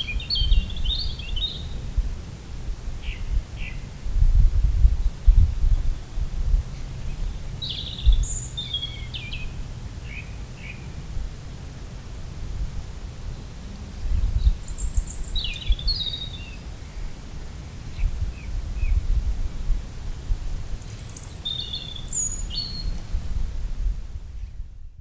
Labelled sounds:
European Robin (Erithacus rubecula)
- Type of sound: song